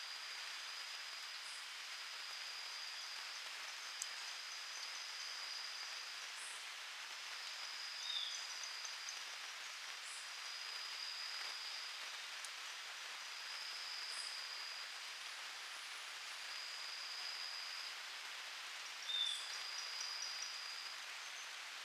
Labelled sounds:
Ochre-breasted Antpitta (Grallaricula flavirostris)
- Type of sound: call